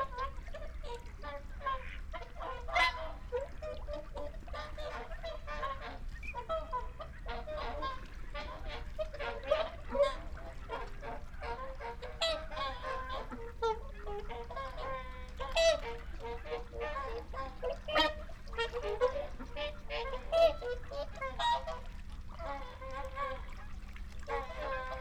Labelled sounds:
Whooper Swan (Cygnus cygnus)